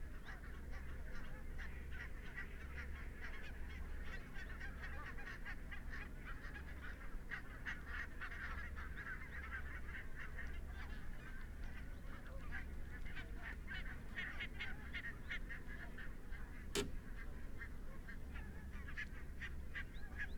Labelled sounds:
Barnacle Goose (Branta leucopsis)